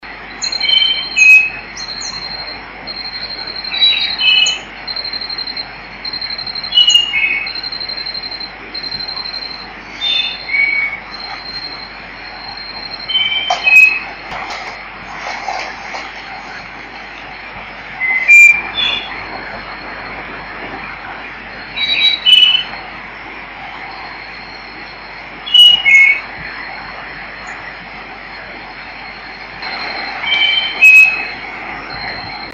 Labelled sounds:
Speckled Nightingale-Thrush (Catharus maculatus)
- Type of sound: call
- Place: Ramos, Provincia de Salta, Argentina
- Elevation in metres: 970
- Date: 2007-01-29 17:15